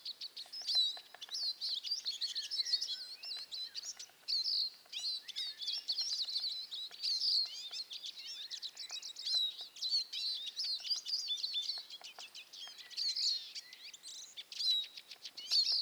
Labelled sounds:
Eurasian Siskin (Spinus spinus)